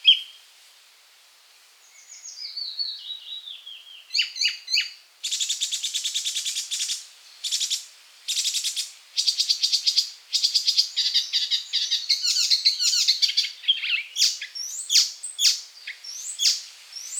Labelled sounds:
Icterine Warbler (Hippolais icterina)